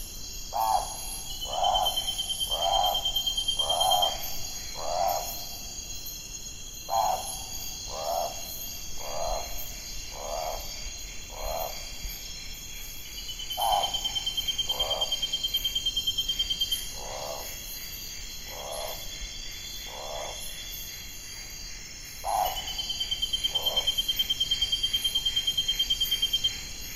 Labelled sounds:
Moluccan Scops Owl (Otus magicus)
- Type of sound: song
- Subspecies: morotensis
- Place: East Morotai, Morotai Island, North Maluku, Indonesia
- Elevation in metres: 600
- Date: 2014-07-05 20:31